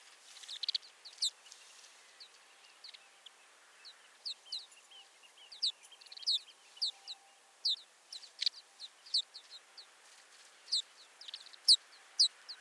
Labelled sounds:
Lapland Longspur (Calcarius lapponicus)
- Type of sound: call, flight call
- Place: Goedereede, Goeree-Overflakkee, South Holland, Netherlands
- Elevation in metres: 0
- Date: 2020-12-08 10:33